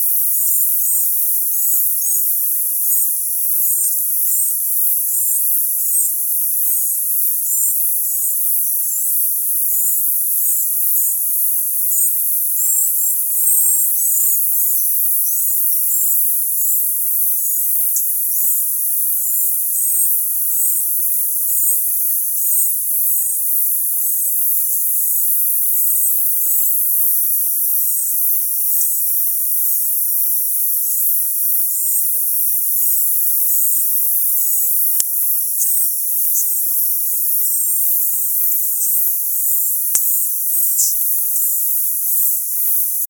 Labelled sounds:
Red-faced Crimsonwing (Cryptospiza reichenovii)
- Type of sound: begging call, call
- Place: Vikongwa camp and general area, Ndundulu, Udzungwa Mts, Tanzania
- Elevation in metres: 1385
- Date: 2018-11-03 12:53
- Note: Volume increase and aggressive high pass filter applied using Audacity. Two immature birds - possible young males - were possible being feed by an adult